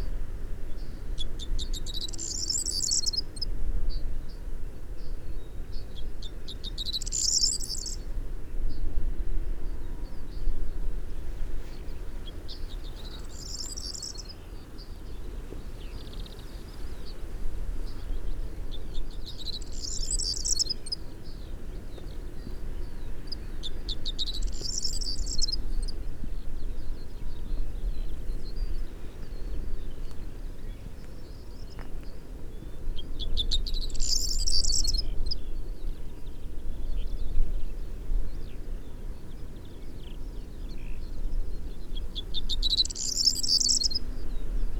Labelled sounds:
Corn Bunting (Emberiza calandra)
- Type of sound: song